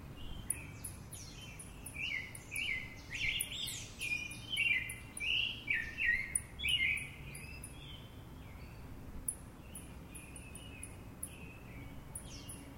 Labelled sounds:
Black-billed Thrush (Turdus ignobilis)
- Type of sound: dawn song